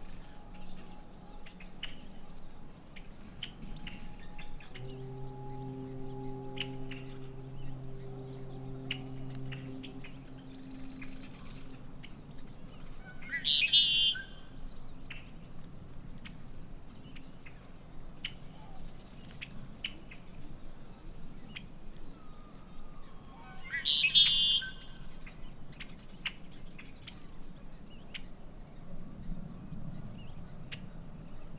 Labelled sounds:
Red-winged Blackbird (Agelaius phoeniceus)